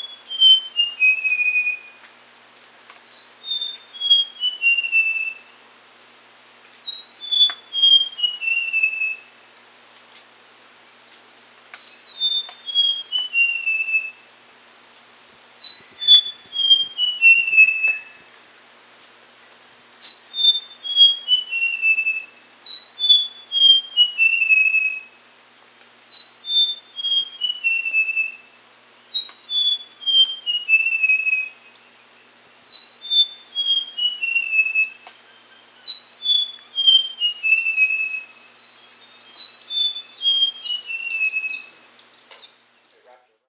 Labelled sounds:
Papuan Logrunner (Orthonyx novaeguineae)
- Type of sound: song